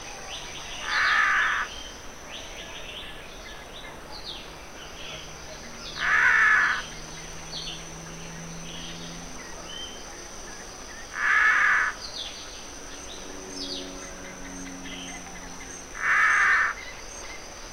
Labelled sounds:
Barred Antshrike (Thamnophilus doliatus)
- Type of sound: call
- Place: Casa Maria, Carabobo, Venezuela
- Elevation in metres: 700
- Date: 2002-08-09 11:00
- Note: ID certainty 100%. (Archiv. tape 160 side A track 16 seq. B)